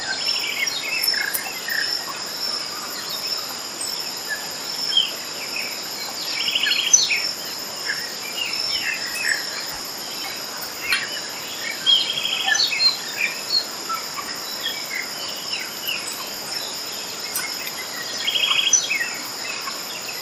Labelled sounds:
House Wren (Troglodytes aedon)
- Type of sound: call
- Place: Estreito, Maranhão Fazenda Posse, Brazil
- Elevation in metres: 300
- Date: 2019-07-16 8:17